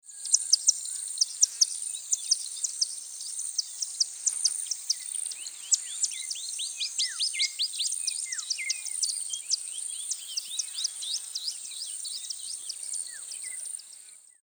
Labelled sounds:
Marsh Widowbird (Euplectes hartlaubi)
- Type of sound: call
- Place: Kamfinsa Area, Copperbelt Province, Zambia
- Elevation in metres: 1200
- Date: 2020-02-21